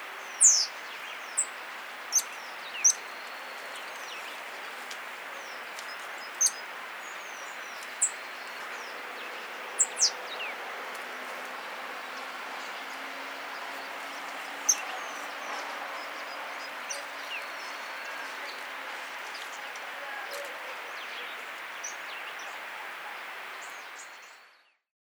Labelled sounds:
Brown-capped Tit-Spinetail (Leptasthenura fuliginiceps)
- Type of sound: call, song
- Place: Quillacollo, Cochabamba Department, Bolivia
- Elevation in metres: 3000
- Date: 2016-09-11 07:30
- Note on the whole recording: Song (at 0:04) and scratchy and 'tleep' calls from a pair (same as in XC349121) in response to playback from <2m up in arid disturbed brush and agriculture on rocky slope above river